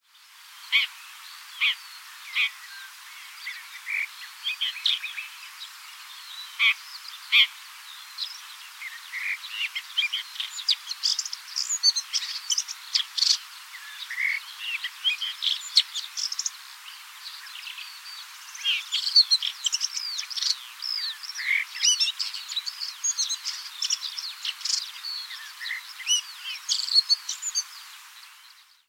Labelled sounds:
Red-backed Shrike (Lanius collurio)
- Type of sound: call, song
- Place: Badra-Kleiner Eller, Kyffhaeuser, Thueringen, Germany
- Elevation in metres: 230
- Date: 2006-05-26
- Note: former grassland out of cultivation, many shrubs